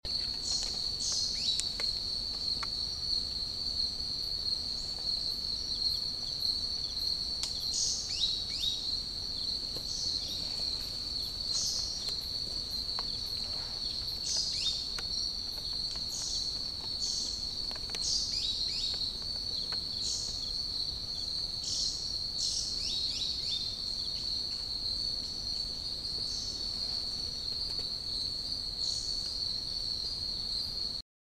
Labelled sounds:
Yellow-green Grosbeak (Caryothraustes canadensis)
- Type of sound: song
- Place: Marliéria, Marliéria, Minas Gerais, Brazil
- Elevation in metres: 550
- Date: 2015-05-09 09:00